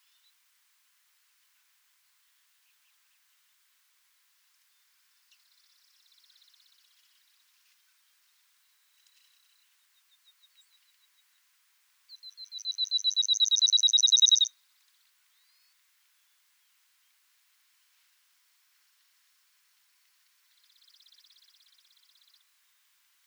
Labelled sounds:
Brewer's Sparrow (Spizella breweri)
- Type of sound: song